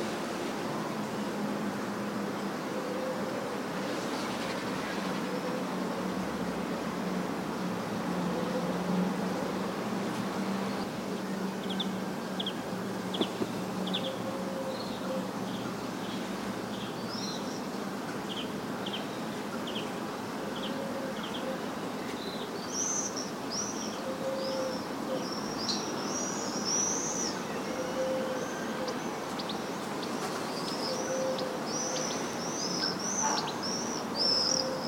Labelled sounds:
Common Swift (Apus apus)
- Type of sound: call